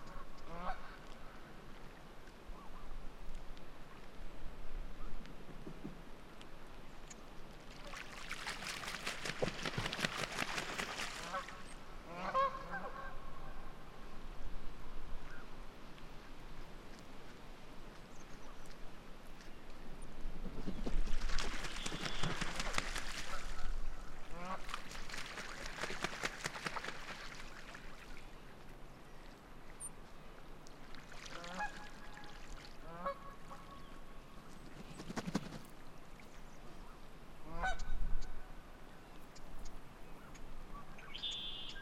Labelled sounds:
Canada Goose (Branta canadensis)